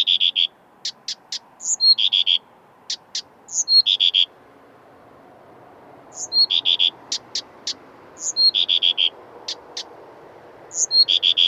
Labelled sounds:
Blyth's Reed Warbler (Acrocephalus dumetorum)
- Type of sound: song